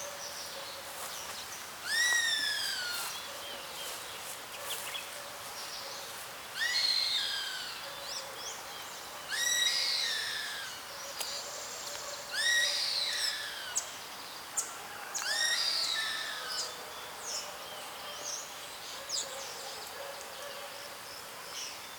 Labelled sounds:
Black Sparrowhawk (Accipiter melanoleucus)
- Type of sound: call